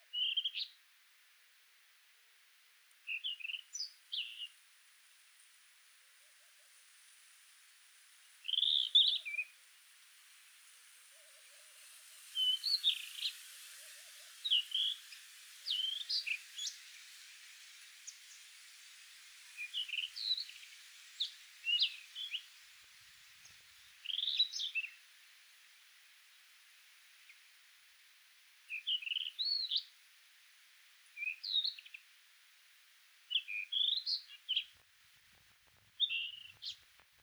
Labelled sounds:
Rufous-tailed Scrub Robin (Cercotrichas galactotes)
- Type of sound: song